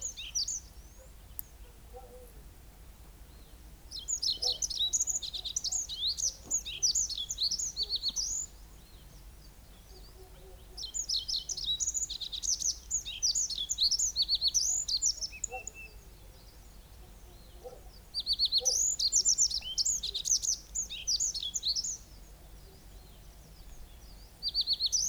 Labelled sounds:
Olive-backed Pipit (Anthus hodgsoni)
- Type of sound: song